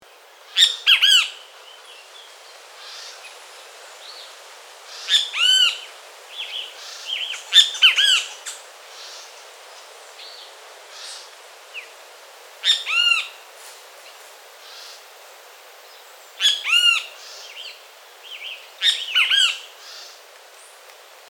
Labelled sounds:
Great Kiskadee (Pitangus sulphuratus)
- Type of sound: call
- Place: Volcan Lakes, Chiriqui Province, Panama
- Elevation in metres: 1300
- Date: 2009-03-22 14:00